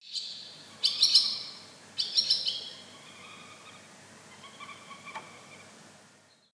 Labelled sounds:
Common Moorhen (Gallinula chloropus)
- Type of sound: nocturnal flight call
- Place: Cordes-sur-Ciel, Tarn, Occitanie, France
- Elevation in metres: 280
- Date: 2020-05-07 04:40